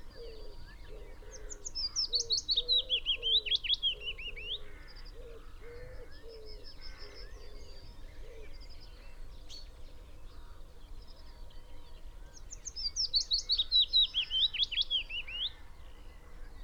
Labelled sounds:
Willow Warbler (Phylloscopus trochilus)
- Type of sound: song